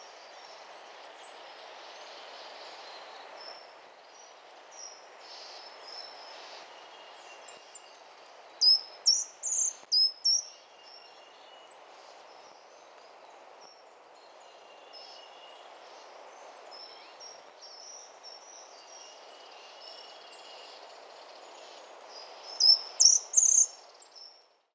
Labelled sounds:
Short-toed Treecreeper (Certhia brachydactyla)
- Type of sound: song